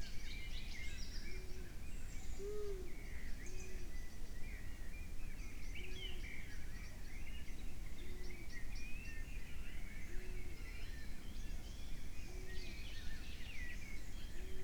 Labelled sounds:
Long-eared Owl (Asio otus)
- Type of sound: song